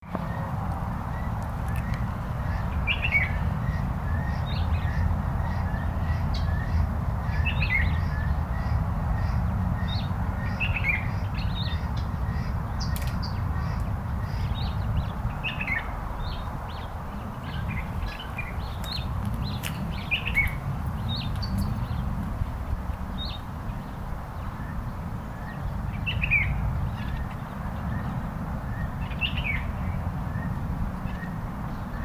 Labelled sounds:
African Red-eyed Bulbul (Pycnonotus nigricans)
- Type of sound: call
- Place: Oliewenhuis, Bloemfontein, Free State, South Africa
- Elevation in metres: 1500
- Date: 2021-08-06 07:00